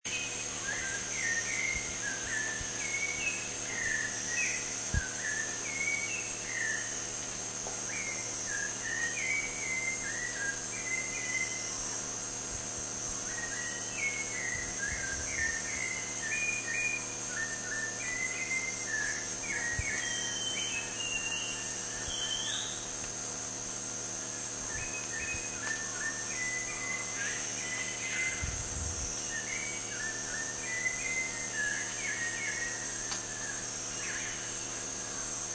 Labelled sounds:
Cocoa Thrush (Turdus fumigatus)
- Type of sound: song
- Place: Serra dos Carajás, PA, Brazil
- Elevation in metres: 100
- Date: 2008-08-04 08:00